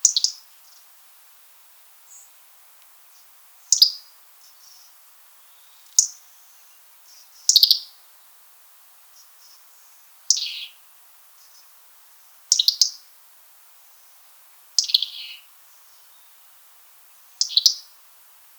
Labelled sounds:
European Robin (Erithacus rubecula)
- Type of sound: call